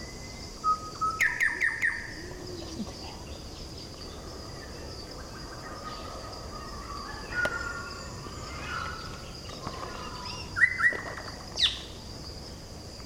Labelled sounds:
Arafura Shrikethrush (Colluricincla megarhyncha)
- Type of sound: call
- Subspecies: parvula
- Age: adult
- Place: Howard Springs Nature Park, Litchfield Municipality, Northern Territory, Australia
- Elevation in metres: 10
- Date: 2017-10-17 08:00
- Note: Now split by IOC as Arafura Shrike-thrush, one of the more distinctive taxa in what was the Not so Little Shrike-thrush